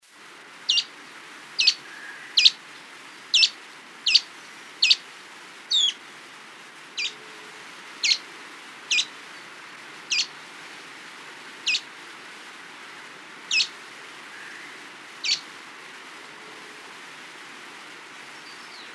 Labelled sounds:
Sooty-fronted Spinetail (Synallaxis frontalis)
- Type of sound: call
- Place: Palmeiras, Chapada Diamantina, Bahia., Brazil
- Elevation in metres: 750
- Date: 1999-05-04 06:20